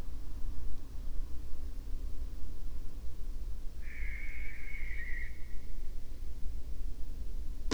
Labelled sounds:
Western Barn Owl (Tyto alba)
- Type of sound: call
- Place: Copper Lane, Meath, County Meath, Ireland
- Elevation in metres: 90
- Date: 2023-03-07 03:30